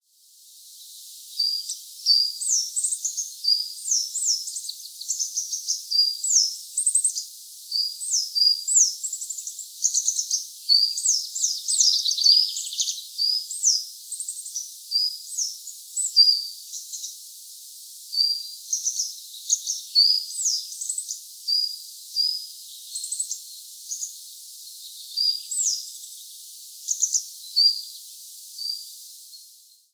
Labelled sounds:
Coal Tit (Periparus ater)
- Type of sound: call
- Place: Riesewohld 4, Dithmarschen, Schleswig-Holstein, Germany
- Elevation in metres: 50
- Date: 2013-03-30 07:38
- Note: Sound was trapped in mixed forest. Coal tits sang there before and afterwards. Strongly filtered